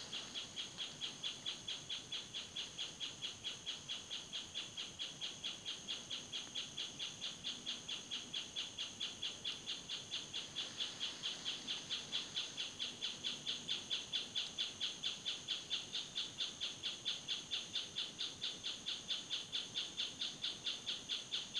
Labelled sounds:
Magdalena Tapaculo (Scytalopus rodriguezi)
- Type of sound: song